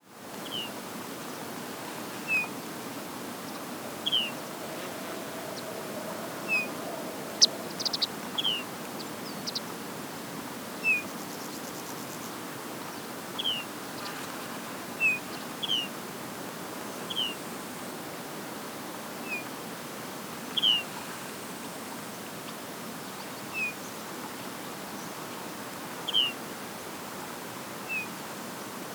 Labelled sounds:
Lapland Longspur (Calcarius lapponicus)
- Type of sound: call, flight call
- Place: Vuosaari, Helsinki, Uusimaa, Finland
- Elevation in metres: 20
- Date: 2022-08-28 10:04